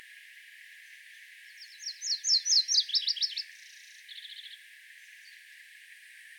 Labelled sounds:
Virginia's Warbler (Leiothlypis virginiae)
- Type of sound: song
- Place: Durango, Colorado, United States
- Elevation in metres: 1800
- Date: 2005-06-21 17:00